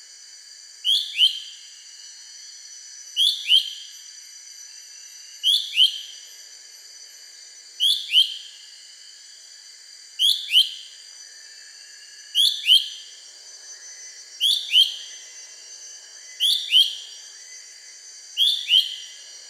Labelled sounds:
Malaysian Hawk-Cuckoo (Hierococcyx fugax)
- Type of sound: song